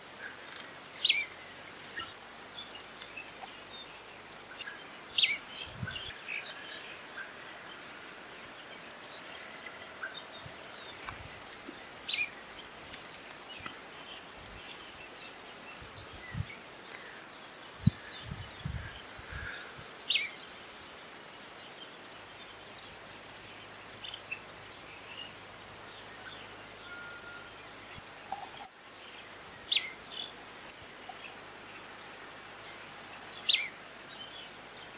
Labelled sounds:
Small-billed Elaenia (Elaenia parvirostris)
- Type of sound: call
- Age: adult
- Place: Parque Estadual do Esphinillo Barra do Quaraí, Brazil
- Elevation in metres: 70
- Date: 2021-11-03 11:23